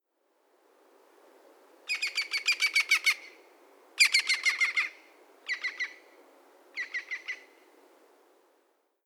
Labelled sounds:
European Green Woodpecker (Picus viridis)
- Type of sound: flight call
- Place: Gmina Limanowa (near Limanowa), limanowski, małopolskie, Poland
- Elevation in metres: 500
- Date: 2019-08-07 05:52